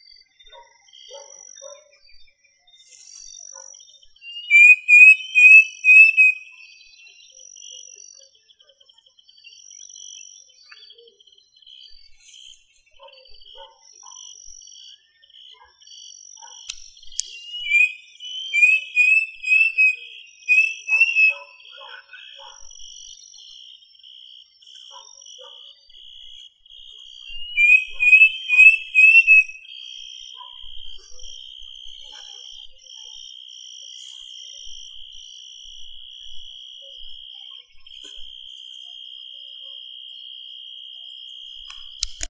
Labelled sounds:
Striped Cuckoo (Tapera naevia)
- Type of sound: call